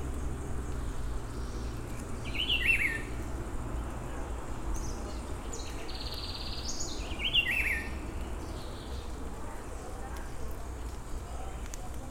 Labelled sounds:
Rufous-browed Peppershrike (Cyclarhis gujanensis)
- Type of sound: song